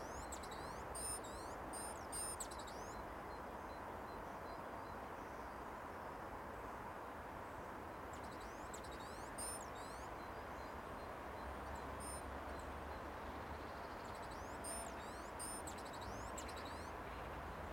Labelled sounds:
Great Tit (Parus major)